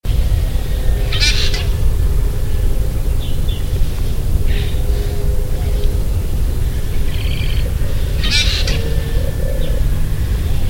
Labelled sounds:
Black Drongo (Dicrurus macrocercus)
- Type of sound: call
- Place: Hunan province Yueyang Dong Ting Lake, China
- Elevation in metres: 25
- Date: 2010-06-11